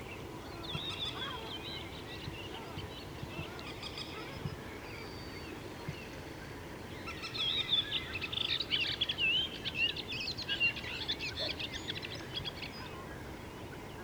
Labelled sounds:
Redwing (Turdus iliacus)
- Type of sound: song
- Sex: male
- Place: Nittedal, Akershus, Norway
- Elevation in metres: 140
- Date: 2023-06-18 02:39
- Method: in the hand